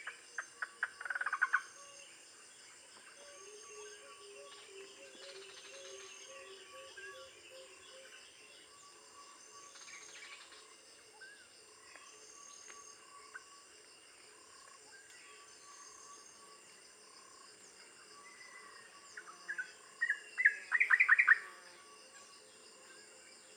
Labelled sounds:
Western Nicator (Nicator chloris)
- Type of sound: song